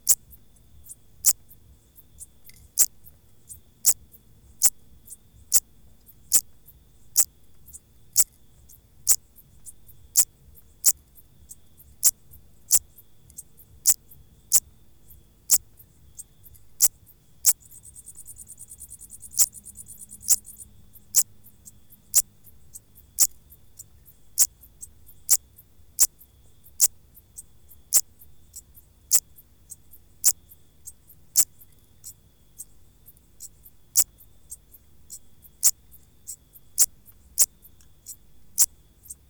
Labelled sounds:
Epirus Marbled Bush-cricket (Eupholidoptera epirotica)
- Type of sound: calling song